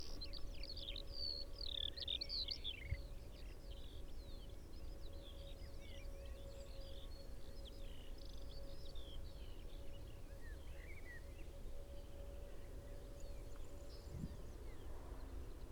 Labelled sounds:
Eurasian Skylark (Alauda arvensis)
- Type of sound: song
- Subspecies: arvensis
- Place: Ryedale District, (near Helperthorpe), North Yorkshire, England, United Kingdom
- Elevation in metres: 110
- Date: 2021-06-03 07:34